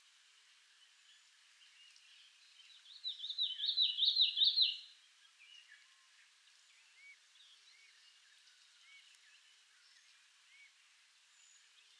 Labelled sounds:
Painted Whitestart (Myioborus pictus)
- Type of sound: song